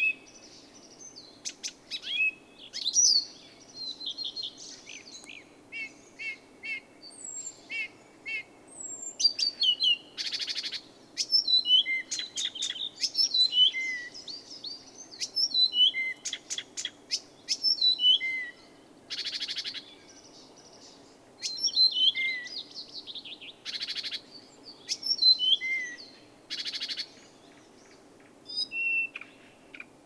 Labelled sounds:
Blyth's Reed Warbler (Acrocephalus dumetorum)